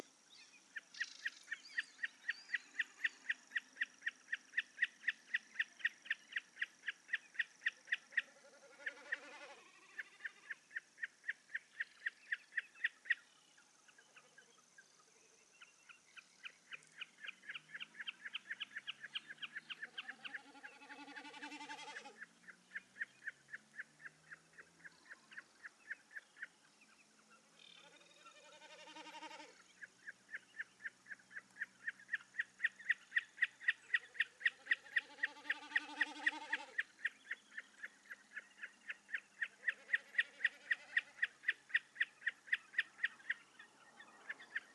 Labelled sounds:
Common Snipe (Gallinago gallinago)
- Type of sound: song, flight display
- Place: Lawki Swamp, Biebrza NP, Gm. Trzcianne, moniecki, podlaskie, Poland
- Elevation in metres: 100
- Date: 2020-05-22 21:15